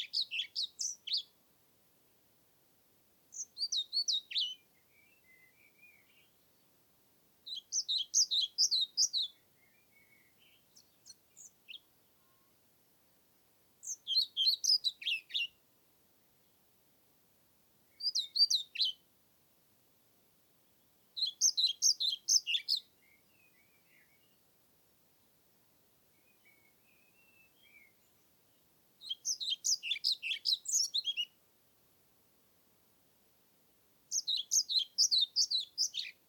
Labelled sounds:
European Pied Flycatcher (Ficedula hypoleuca)
- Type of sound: song